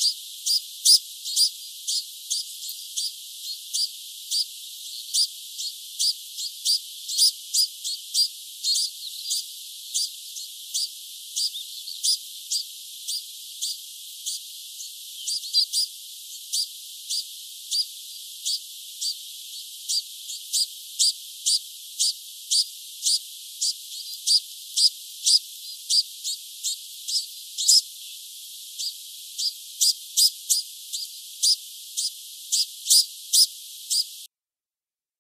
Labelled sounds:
White-winged Snowfinch (Montifringilla nivalis)
- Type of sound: begging call